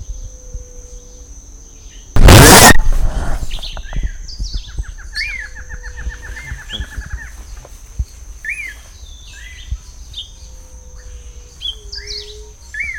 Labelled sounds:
Long-tailed Manakin (Chiroxiphia linearis)
- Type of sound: song